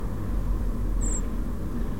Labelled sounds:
Common Blackbird (Turdus merula)
- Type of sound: flight call, nocturnal flight call
- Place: Great Britain (near Hunmanby), North Yorkshire, England, United Kingdom
- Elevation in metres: 60
- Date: 2021-03-17 20:25